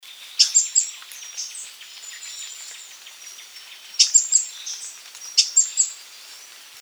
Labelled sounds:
Cryptic Warbler (Cryptosylvicola randrianasoloi)
- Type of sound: call
- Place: Ranomafana National Park, Vohiparara, Madagascar
- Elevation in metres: 950
- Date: 2012-11-13